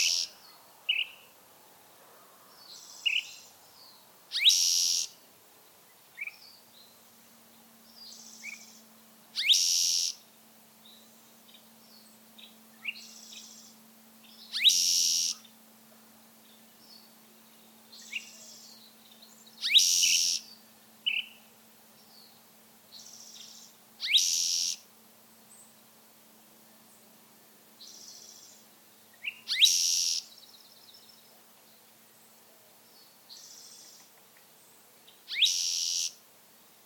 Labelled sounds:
Spotted Towhee (Pipilo maculatus)
- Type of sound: song